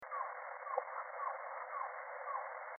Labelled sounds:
Mountain Trogon (Trogon mexicanus)
- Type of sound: song
- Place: Lagunillas, Santiago, Nuevo Leon, Mexico
- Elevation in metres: 2300
- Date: 2022-05-03 18:03